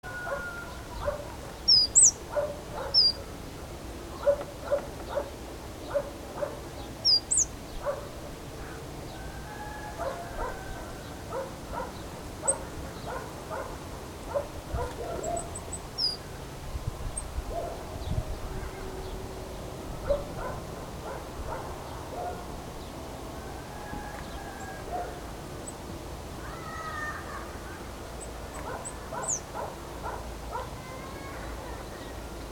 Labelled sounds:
Coal Tit (Periparus ater)
- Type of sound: call
- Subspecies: ater
- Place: Pochinok-Bybyt', Komsomol'skiy Rayon, Chuvashia, Russian Federation
- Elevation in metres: 130
- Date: 2019-09-22 09:00